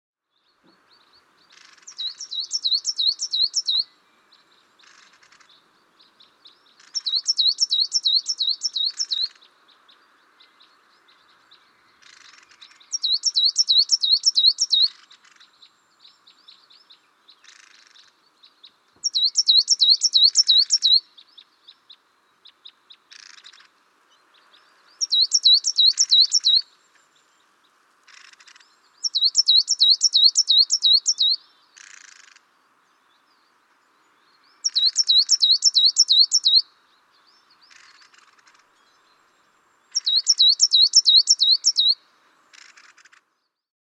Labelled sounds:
Coal Tit (Periparus ater)
- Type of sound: song
- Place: Le Dévoluy, Hautes-Alpes, Provence-Alpes-Côte d'Azur, France
- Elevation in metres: 1000
- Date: 2011-05-17